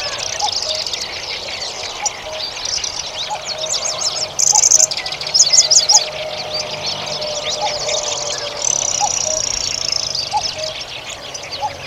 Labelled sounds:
Pallas's Grasshopper Warbler (Helopsaltes certhiola)